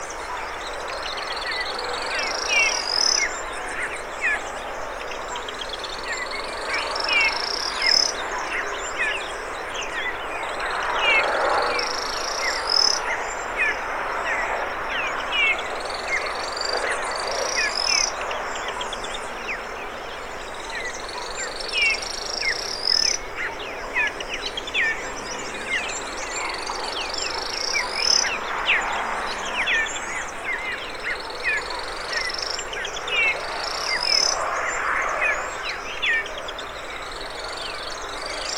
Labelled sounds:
Slender-billed Inezia (Inezia tenuirostris)
- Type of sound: song
- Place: Posada Puente de Piedra, Falcon, Venezuela
- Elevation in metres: 0
- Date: 1997-07-05 06:00
- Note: ID certainty 100%. (Archiv. tape 60 side A track 33 seq. A)